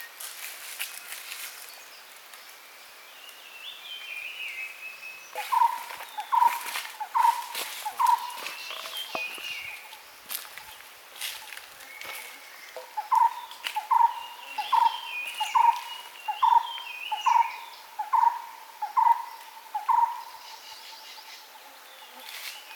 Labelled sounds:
Brown-headed Barbet (Psilopogon zeylanicus)
- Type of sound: call
- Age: adult
- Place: Thane (near Tanasa), Konkan Division, Maharashtra, India
- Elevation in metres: 120
- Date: 2023-02-07 10:00
- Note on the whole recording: Calls from single individual with faint replies from another individual